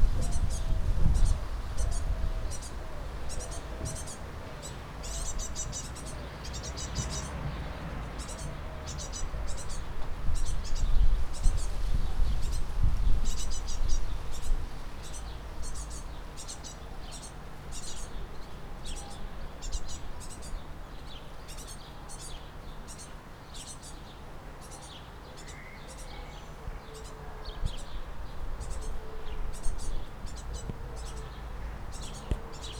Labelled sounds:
Great Tit (Parus major)